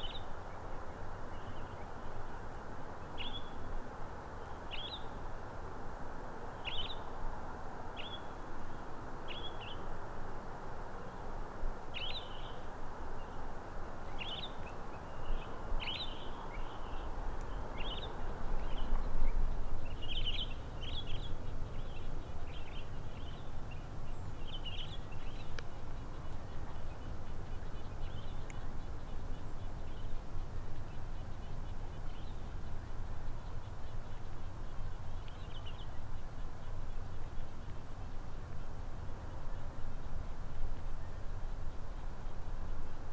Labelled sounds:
Pine Grosbeak (Pinicola enucleator)